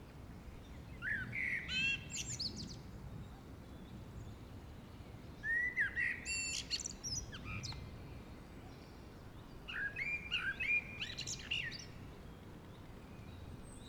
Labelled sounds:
Common Blackbird (Turdus merula)
- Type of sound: song